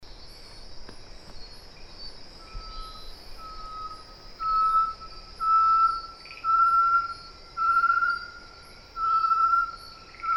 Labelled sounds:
Great Tinamou (Tinamus major)
- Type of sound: song
- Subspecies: saturatus
- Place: Altos del Torreón, Altos de Cerro Azul, Panama
- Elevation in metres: 800
- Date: 2014-05-01 18:30